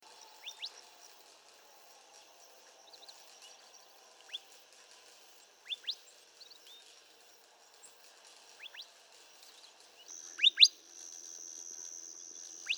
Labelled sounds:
Curve-billed Thrasher (Toxostoma curvirostre)
- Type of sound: call
- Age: adult
- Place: Lee Road, near McNeal, Cochise County, Arizona, United States
- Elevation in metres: 1200
- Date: 2022-09-11 18:44
- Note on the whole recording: not seen; evening calling in short mesquites in pastures along Lee Road east of Central Highway; interval shortened at 0:10, some first notes fairly tall; call after 0:44 has a middle note I can't hear, not sure what that means; interval shortened at 0:51, seemed to be three birds, calls overlapping, which can make evaluation difficult; some calls here look like celsum, which I have had at nearby McNeal, and of course have no idea what is going on (it is October, when birds may have dispersed)